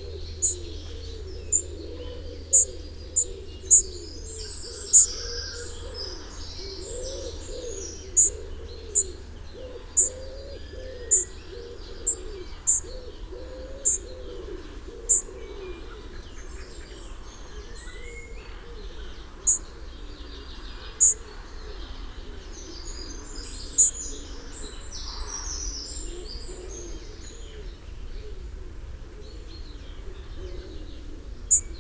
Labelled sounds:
Spotted Flycatcher (Muscicapa striata)
- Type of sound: call